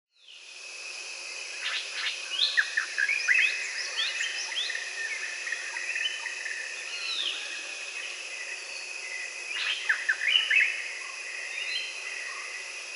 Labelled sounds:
Bronzed Drongo (Dicrurus aeneus)
- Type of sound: call
- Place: Thattekad Bird Sanctuary--Urulanthanni, Idukki County, Kerala, India
- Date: 2017-04-11 9:00